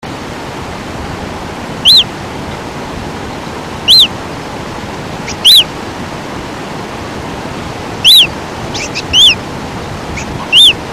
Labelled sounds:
Chilean Elaenia (Elaenia chilensis)
- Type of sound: song
- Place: Reserva Nacional Altos de Lircay, VII Region., Chile
- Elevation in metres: 1500
- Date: 2003-01-11 00:02
- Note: chick